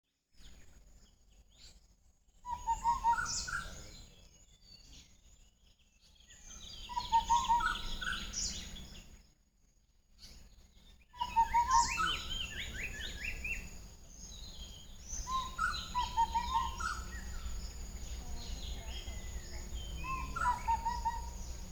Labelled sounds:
Indian Scimitar Babbler (Pomatorhinus horsfieldii)
- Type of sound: duet, song
- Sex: female, male
- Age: adult
- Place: Chittoor, Andhra Pradesh, India
- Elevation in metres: 160
- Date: 2020-10-24 08:00